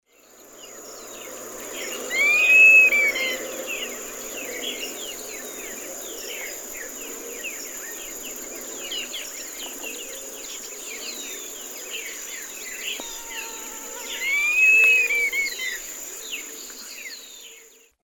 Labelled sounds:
Sooty-crowned Flycatcher (Myiarchus phaeocephalus)
- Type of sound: dawn song
- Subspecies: phaeocephalus
- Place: Manabí: S of San Vicente, Ecuador
- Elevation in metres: 0
- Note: Moore et al. 2013: Bird Sounds of Ecuador DVD 40 seconds interval greatly shortened